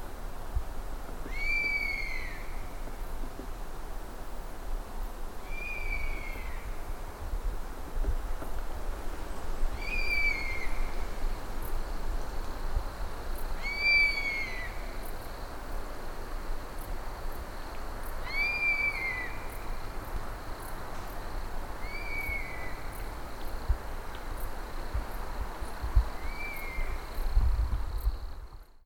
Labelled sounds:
European Honey Buzzard (Pernis apivorus)
- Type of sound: flight call